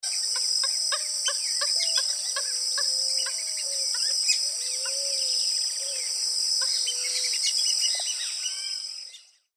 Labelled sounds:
Purple Gallinule (Porphyrio martinica)
- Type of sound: call
- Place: Reserva Ecológica de Guapi Açu (REGUA), RJ, Brazil
- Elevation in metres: 30
- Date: 2015-10-22 06:15